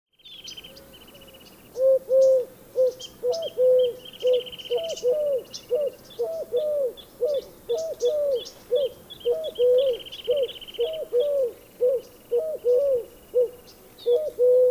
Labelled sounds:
Eurasian Collared Dove (Streptopelia decaocto)
- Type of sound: song
- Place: Otay Mountain, near Dulzura, San Diego County, California, United States
- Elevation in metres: 1000
- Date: 2020-02-27 07:38